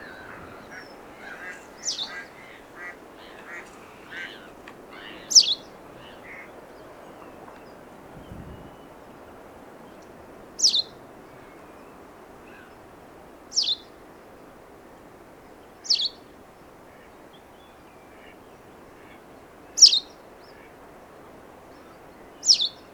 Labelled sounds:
White Wagtail (Motacilla alba)
- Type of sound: call
- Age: adult
- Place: L'Aiguillon-la-Presqu'ile, Vendée, Pays de la Loire, France
- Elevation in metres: 0
- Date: 2023-09-29 08:30